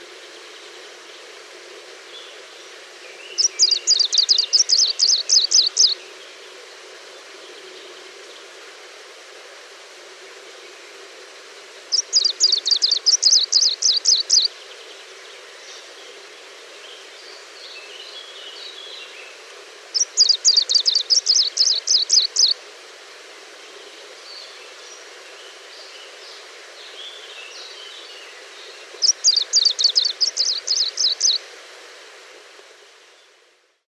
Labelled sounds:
Greenish Warbler (Phylloscopus trochiloides)